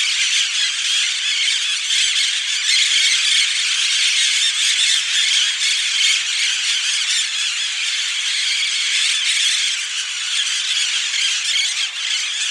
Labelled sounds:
Green Parakeet (Psittacara holochlorus)
- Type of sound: call